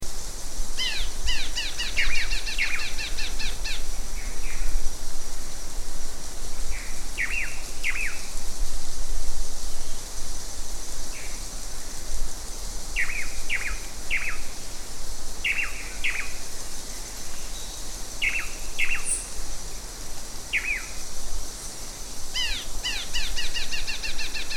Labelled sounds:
Grey-hooded Flycatcher (Mionectes rufiventris)
- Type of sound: song
- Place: Reserva Ecológica de Guapi Açu (REGUA), RJ, Brazil
- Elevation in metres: 30
- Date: 2014-09-14 08:06
- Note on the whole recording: Whiny, descending song delivered from a few feet off the ground up a hillside from the main trail. Signal amplified several dB